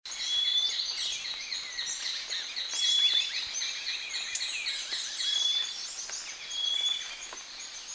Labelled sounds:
Tawny-crowned Greenlet (Tunchiornis ochraceiceps)
- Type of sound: call
- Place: Cerro Vistamares, Chagres NP, Panama
- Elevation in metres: 800
- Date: 2011-05-11